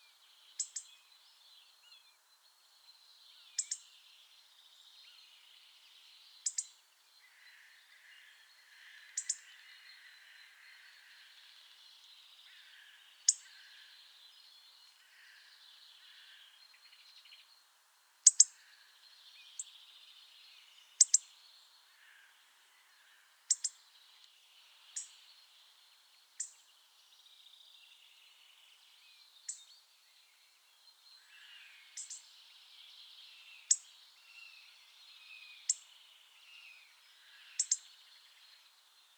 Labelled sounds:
Hawfinch (Coccothraustes coccothraustes)